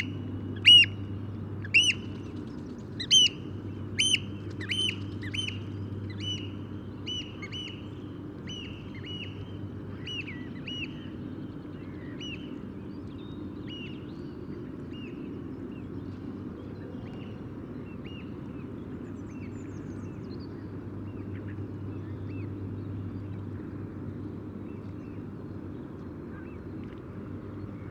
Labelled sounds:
Eurasian Oystercatcher (Haematopus ostralegus)
- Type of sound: flight call